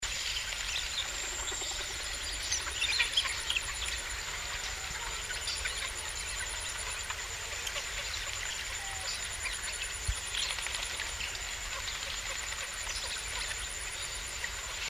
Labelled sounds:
Northern Shoveler (Spatula clypeata)
- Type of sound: call
- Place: Batim lake, North Goa, Goa, India
- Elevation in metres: 10
- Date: 2016-11-26 17:00